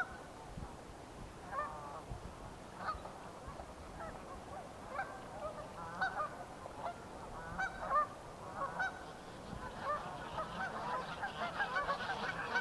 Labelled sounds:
Canada Goose (Branta canadensis)
- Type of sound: call